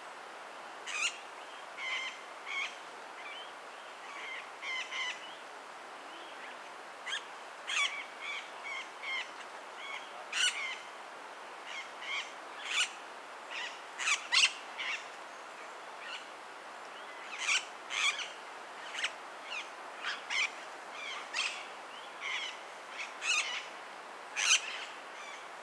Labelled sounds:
Austral Parakeet (Enicognathus ferrugineus)
- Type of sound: call